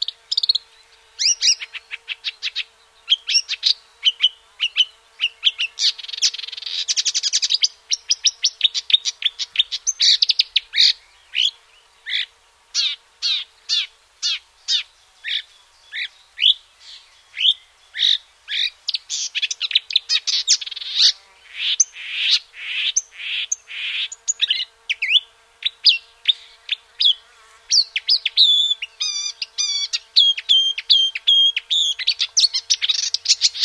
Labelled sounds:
Marsh Warbler (Acrocephalus palustris)
- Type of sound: song